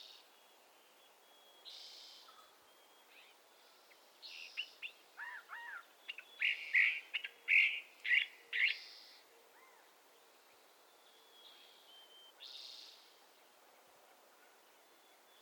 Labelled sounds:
California Thrasher (Toxostoma redivivum)
- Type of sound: song